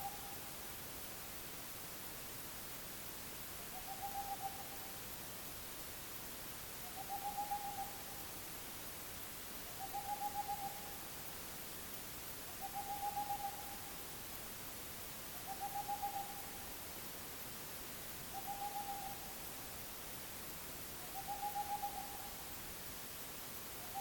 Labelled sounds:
Boreal Owl (Aegolius funereus)
- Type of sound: song